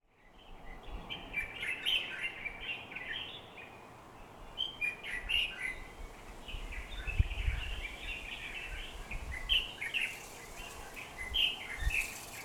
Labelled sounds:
Light-vented Bulbul (Pycnonotus sinensis)
- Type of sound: song
- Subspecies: formosae
- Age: adult
- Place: Taiwan, Kaohsiung City
- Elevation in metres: 20
- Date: 2013-02-11 16:41
- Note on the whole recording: Typical song between 1,500-4,000Hz